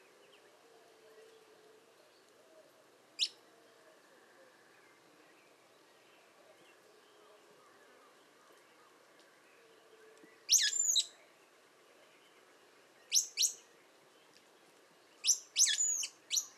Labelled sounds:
Sulphur-bellied Flycatcher (Myiodynastes luteiventris)
- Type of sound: call